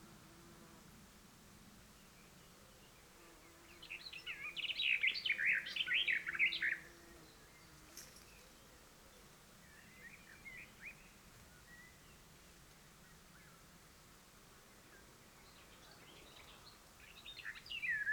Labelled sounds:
Garden Warbler (Sylvia borin)